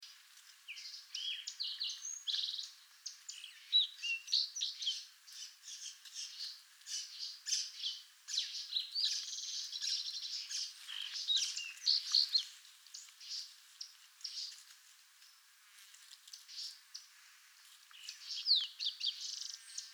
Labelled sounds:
Green-tailed Towhee (Pipilo chlorurus)
- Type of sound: song
- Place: San Bernardino National Wildlife Refuge, Cochise County, Arizona, United States
- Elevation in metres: 1100
- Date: 2020-09-30 10:39